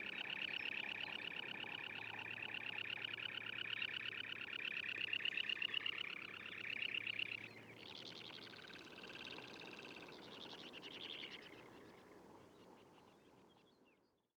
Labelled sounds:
Semipalmated Sandpiper (Calidris pusilla)
- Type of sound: song